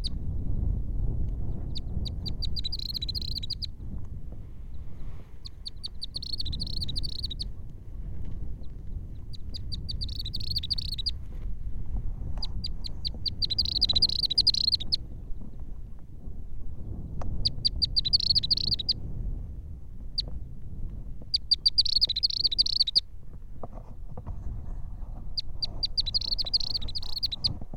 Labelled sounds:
Buff-winged Cinclodes (Cinclodes fuscus)
- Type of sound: song